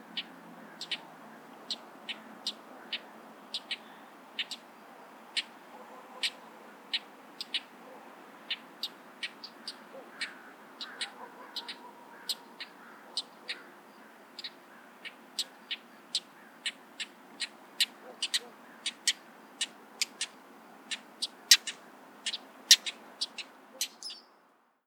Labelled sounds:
Brewer's Blackbird (Euphagus cyanocephalus)
- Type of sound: call